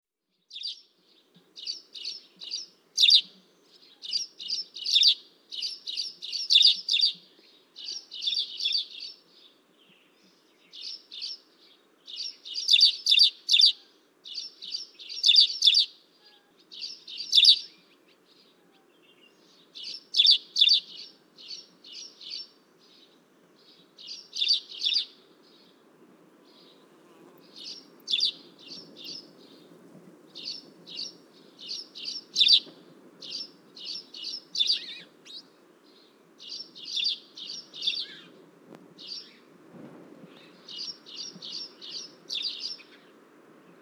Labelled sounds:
Dead Sea Sparrow (Passer moabiticus)
- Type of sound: call
- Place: Nizip, Gaziantep, Turkey
- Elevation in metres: 400
- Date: 2000-05-08 11:30